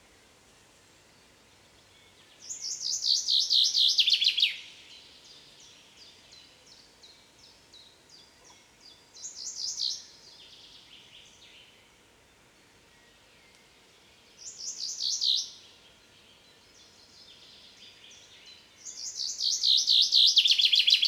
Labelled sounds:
Common Chaffinch (Fringilla coelebs)
- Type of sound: song